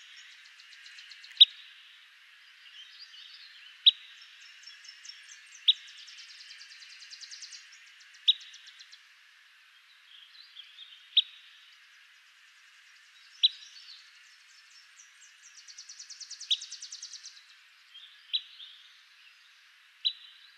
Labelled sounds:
Alder Flycatcher (Empidonax alnorum)
- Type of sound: call